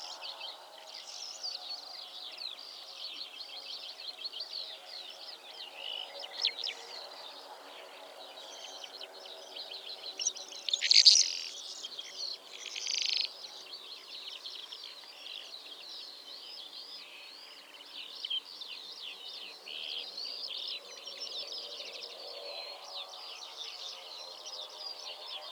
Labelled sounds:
Calandra Lark (Melanocorypha calandra)